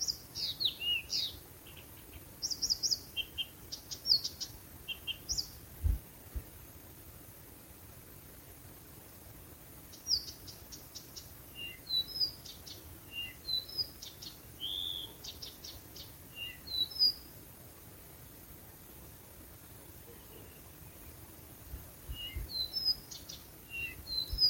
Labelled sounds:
Blyth's Reed Warbler (Acrocephalus dumetorum)
- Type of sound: song